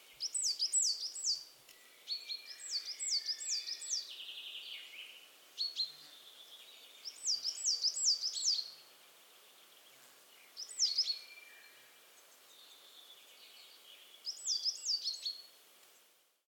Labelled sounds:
Coal Tit (Periparus ater)
- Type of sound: song
- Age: adult
- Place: Snieznik Massif, Sudeten, Kłodzko County, Lower Silesian Voivodeship, Poland
- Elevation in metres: 1200
- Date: 2023-06-04 17:30
- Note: upper sub-alpine forest - spruce